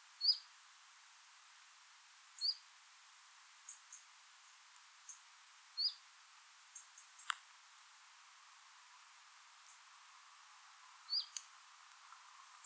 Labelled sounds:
Common Chiffchaff (Phylloscopus collybita)
- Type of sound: call